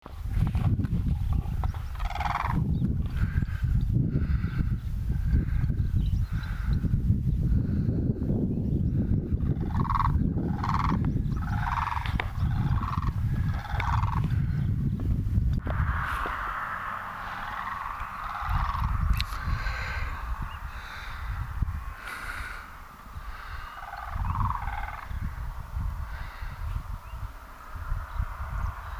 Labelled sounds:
Blue Crane (Grus paradisea)
- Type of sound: call
- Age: adult
- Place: Kalkbult stream, Jagersfontein rd, Bloemfontein s, Free State, South Africa
- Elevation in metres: 1300
- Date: 2021-10-02 08:30